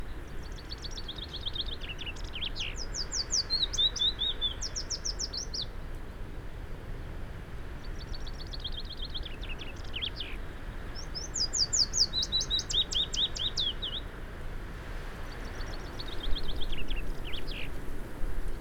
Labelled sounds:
Willow Warbler (Phylloscopus trochilus)
- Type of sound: song
- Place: Ryedale District (near West Lutton), North Yorkshire, England, United Kingdom
- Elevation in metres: 100
- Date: 2012-04-27 08:27